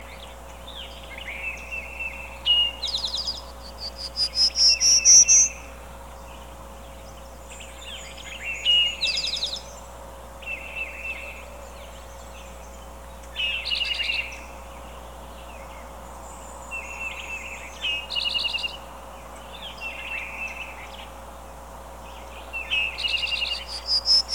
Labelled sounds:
Prairie Warbler (Setophaga discolor)
- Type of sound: song
- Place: Devil Den's SP, AR, United States
- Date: 1999-04-15 07:00
- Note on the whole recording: ID certainty 100%. (Archiv. tape 74 side B track 8 seq. A)